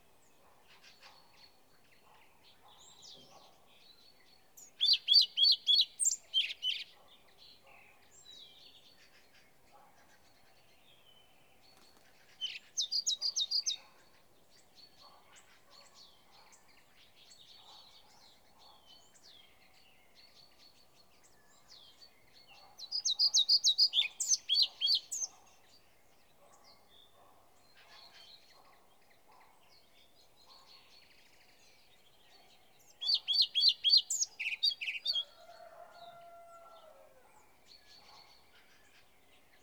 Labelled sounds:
European Pied Flycatcher (Ficedula hypoleuca)
- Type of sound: song